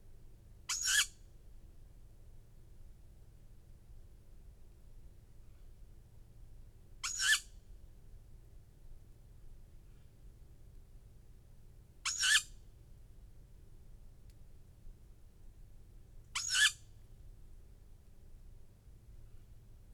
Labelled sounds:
Tawny Owl (Strix aluco)
- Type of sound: call